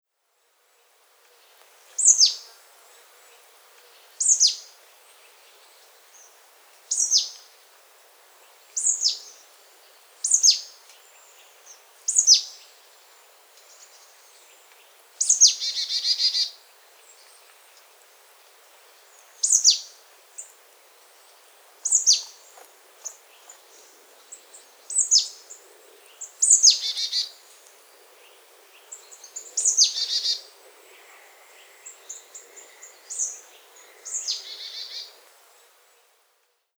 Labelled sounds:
Marsh Tit (Poecile palustris)
- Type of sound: alarm call, call
- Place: Naturpark Stromberg-Heuchelberg, Baden-Württemberg, Germany
- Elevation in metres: 360
- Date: 2014-09-21
- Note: Late morning in mixed forest